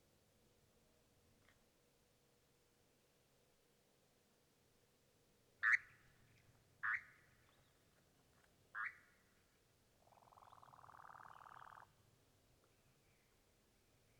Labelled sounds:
European Nightjar (Caprimulgus europaeus)